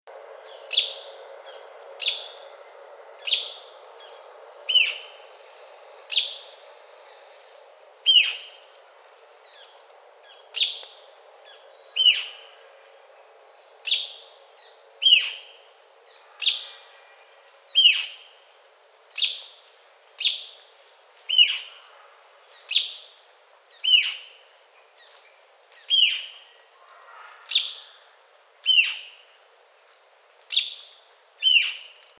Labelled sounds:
White-browed Antbird (Myrmoborus leucophrys)
- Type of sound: call
- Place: road to the Rio Cuyuni east of Tumeremo, Bolivar, Venezuela
- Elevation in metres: 200
- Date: 2006-12-30 13:30
- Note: two call types on this cut